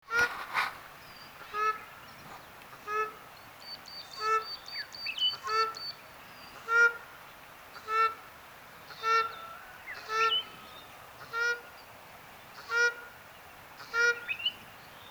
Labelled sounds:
South African Shelduck (Tadorna cana)
- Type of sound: call, imitation
- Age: adult
- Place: Bankfontein farm along Berg river, Luckhof, Free State, South Africa
- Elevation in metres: 1200
- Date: 2022-08-26 07:00